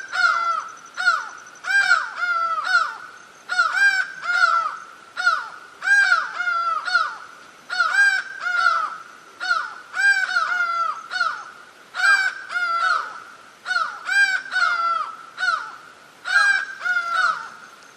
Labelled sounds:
Laughing Falcon (Herpetotheres cachinnans)